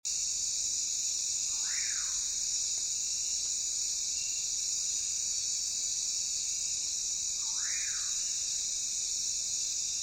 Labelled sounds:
Pauraque (Nyctidromus albicollis)
- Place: PNN Chiribiquete, cunaré- Amú, Colombia
- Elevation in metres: 350
- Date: 2001-01-02